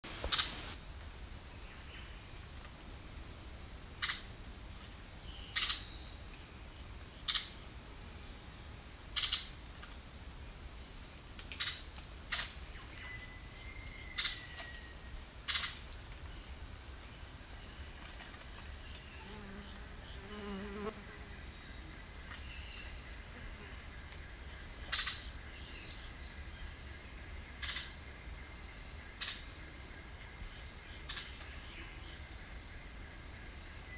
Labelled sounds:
Cinnamon-rumped Foliage-gleaner (Philydor pyrrhodes)
- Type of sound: call
- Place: Centro de Investigación y Conservación de Río Los Amigos (CICRA), Peru
- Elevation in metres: 260
- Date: 2018-08-07 13:00